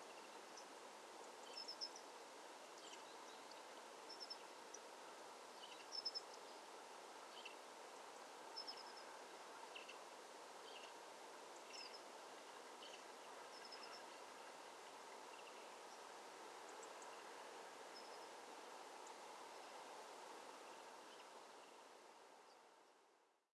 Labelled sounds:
Dunnock (Prunella modularis)